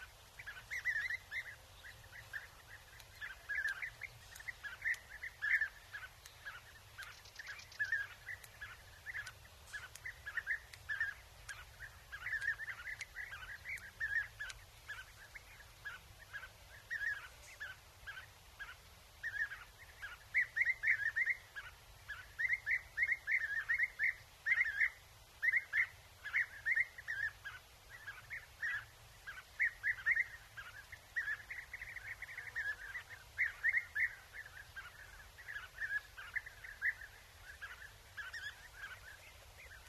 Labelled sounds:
European Bee-eater (Merops apiaster)